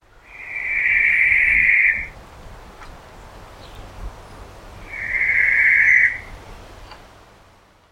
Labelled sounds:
Western Barn Owl (Tyto alba)
- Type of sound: song
- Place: Ramat Negev Regional Council, Southern District, Israel
- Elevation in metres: 300
- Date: 2009-02-26 07:00